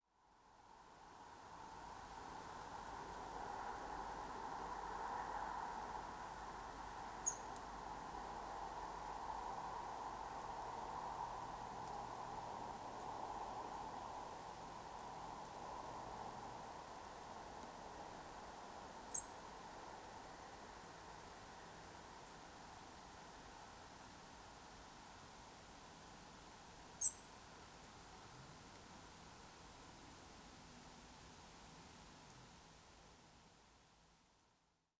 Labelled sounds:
Spotted Flycatcher (Muscicapa striata)
- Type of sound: call, flight call
- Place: Robertsfors Ö, Robertsfors Municipality, Västerbottens län, Sweden
- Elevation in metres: 0
- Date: 2023-09-23 05:30